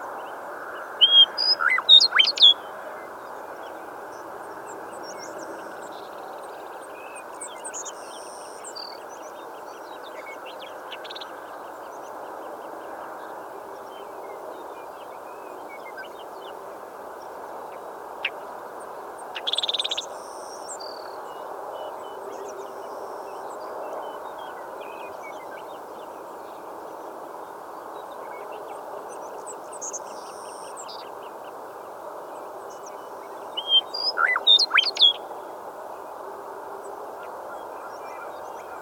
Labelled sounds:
Western Meadowlark (Sturnella neglecta)